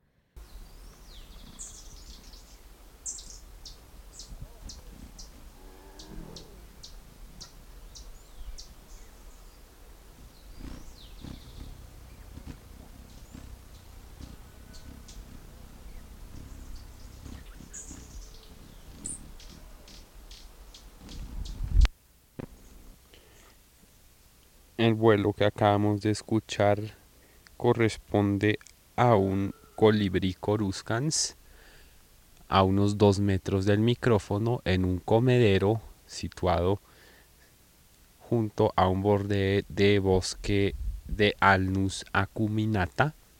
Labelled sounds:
Sparkling Violetear (Colibri coruscans)
- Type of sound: mechanical,call
- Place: Cundinamarca, Subachoque, Finca El Cerro, Colombia
- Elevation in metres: 2900
- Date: 2000-01-14